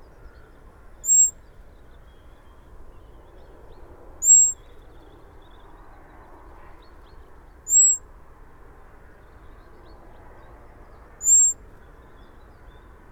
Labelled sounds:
Common Blackbird (Turdus merula)
- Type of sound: call